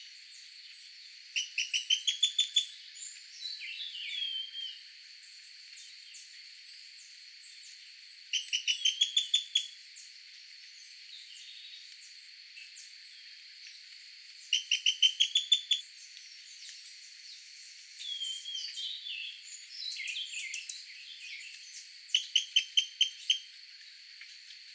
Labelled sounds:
Scale-crested Pygmy Tyrant (Lophotriccus pileatus)
- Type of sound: song
- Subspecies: squamaecrista
- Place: Pichincha: Mindo 1275 m, Ecuador
- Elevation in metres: 1300
- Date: 2023-04-21 06:30